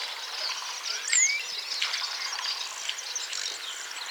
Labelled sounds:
Red-throated Pipit (Anthus cervinus)
- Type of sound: flight call
- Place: Rogliano, Haute-Corse, Corse, France
- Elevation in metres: 0
- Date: 2019-04-17 07:00